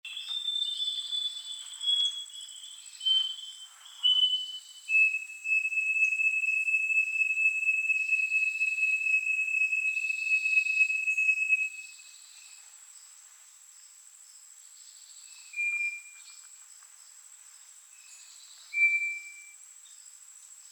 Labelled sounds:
Southern Nightingale-Wren (Microcerculus marginatus)
- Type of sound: song
- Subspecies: marginatus
- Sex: male
- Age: adult
- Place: Sadiri Lodge, Bolivia
- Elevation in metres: 900
- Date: 2023-11-07 18:17
- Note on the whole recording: complete two-song song; not seen